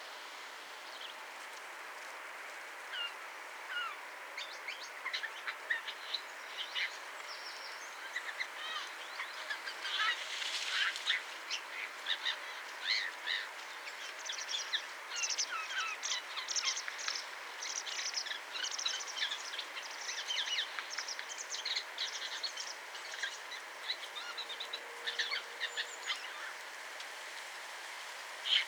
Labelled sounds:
Eurasian Jay (Garrulus glandarius)